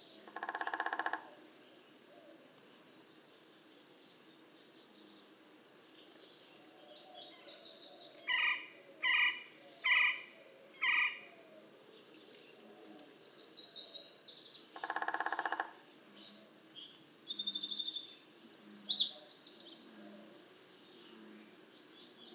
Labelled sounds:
Gila Woodpecker (Melanerpes uropygialis)